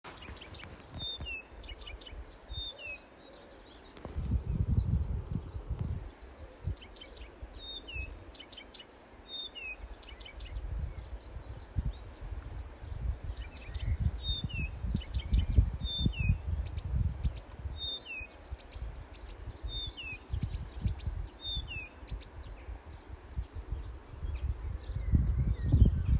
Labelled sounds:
Blyth's Reed Warbler (Acrocephalus dumetorum)
- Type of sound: song
- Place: Skurup Municipality, Skåne län, Sweden
- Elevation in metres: 0
- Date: 2020-06-07 09:00